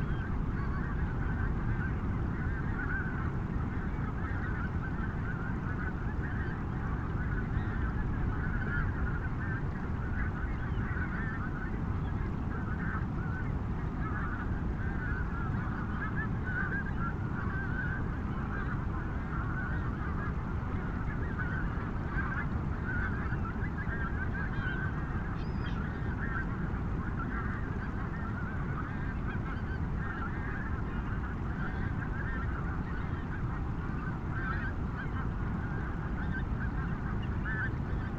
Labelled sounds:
Pink-footed Goose (Anser brachyrhynchus)